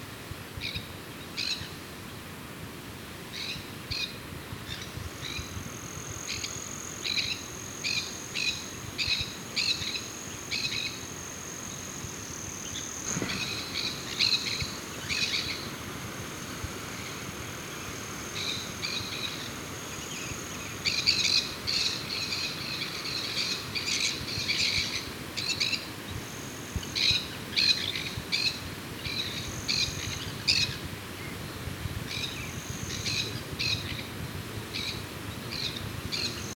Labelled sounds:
El Oro Parakeet (Pyrrhura orcesi)
- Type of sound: flight call